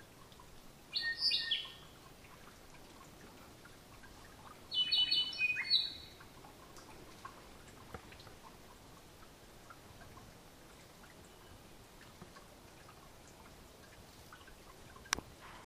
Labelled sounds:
Slate-colored Solitaire (Myadestes unicolor)
- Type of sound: song